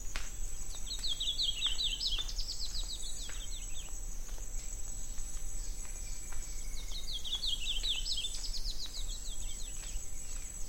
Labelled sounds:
Masked Yellowthroat (Geothlypis aequinoctialis)
- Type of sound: song
- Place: Itaituba, Itaituba, Pará, Brazil
- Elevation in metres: 20
- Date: 2015-02-10 08:30
- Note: It is a stretch to a recording in which I was recording a angolensis Oryzoborus. The passerine sing too but I could not see it